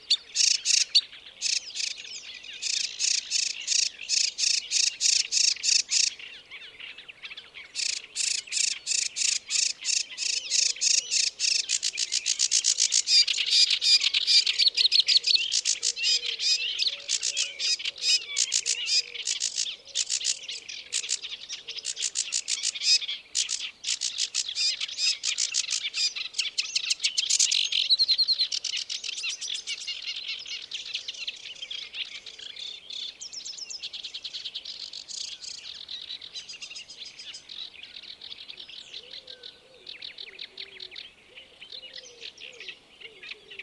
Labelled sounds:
Sedge Warbler (Acrocephalus schoenobaenus)
- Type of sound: song